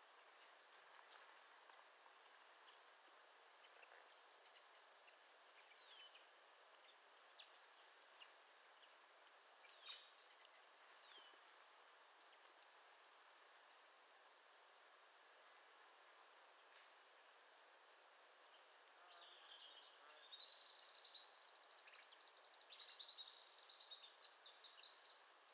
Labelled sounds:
Eared Quetzal (Euptilotis neoxenus)